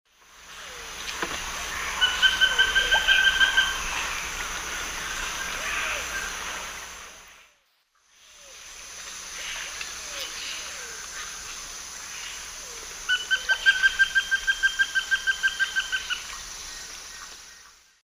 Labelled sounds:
Spot-breasted Woodpecker (Colaptes punctigula)
- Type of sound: call
- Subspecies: guttatus
- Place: Orellana: 'Yuturi Lodge', s-bank Río Napo, Ecuador
- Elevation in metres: 220